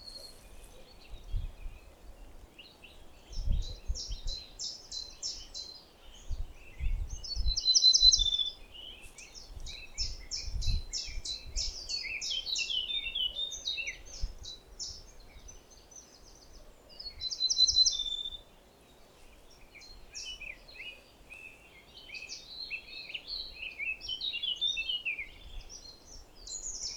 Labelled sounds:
Ortolan Bunting (Emberiza hortulana)
- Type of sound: song